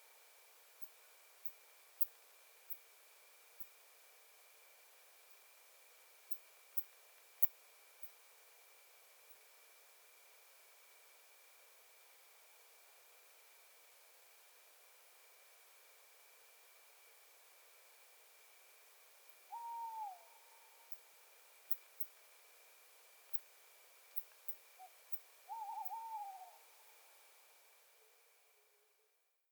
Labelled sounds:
Tawny Owl (Strix aluco)
- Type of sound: song